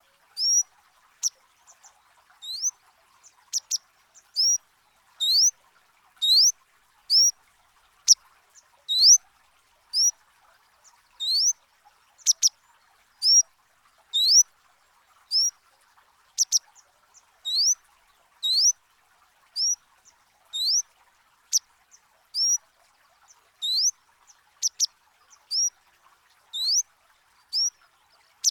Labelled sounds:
Grey Wagtail (Motacilla cinerea)
- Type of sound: call
- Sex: male
- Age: adult
- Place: Northumberland, England, United Kingdom
- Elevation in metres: 280
- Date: 2015-06-04 07:00
- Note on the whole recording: adult male with food in bill near nest, various calls; very close, mic placed on ground 20cm from bird